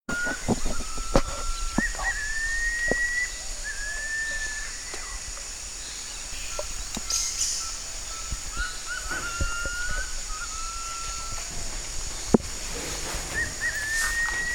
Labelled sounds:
Western Striolated Puffbird (Nystalus obamai)
- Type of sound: song
- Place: Fitzcarrald, Manú Province, Madre de Dios, Peru
- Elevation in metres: 280
- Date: 2019-02-28 11:00